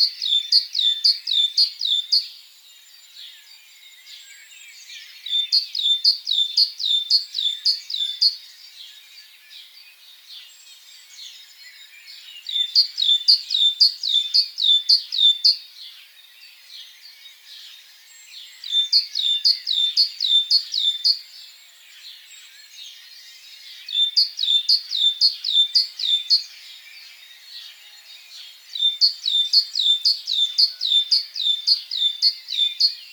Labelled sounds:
Great Tit (Parus major)
- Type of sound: song